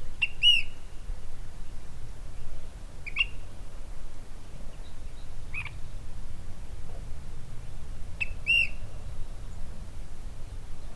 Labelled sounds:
Ash-throated Flycatcher (Myiarchus cinerascens)
- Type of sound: song